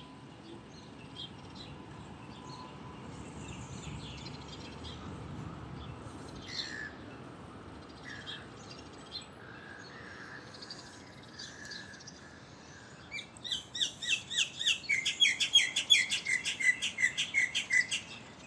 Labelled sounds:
Common Myna (Acridotheres tristis)
- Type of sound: song